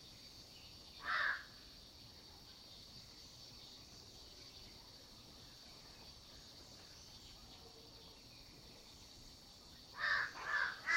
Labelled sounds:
Large-billed Crow (Corvus macrorhynchos)
- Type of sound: call